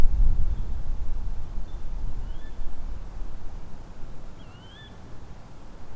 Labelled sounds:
Tawny Owl (Strix aluco)
- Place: Wesel (near Dinslaken), Düsseldorf, Nordrhein-Westfalen, Germany
- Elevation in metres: 30
- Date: 2022-04-10 23:00
- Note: uncuted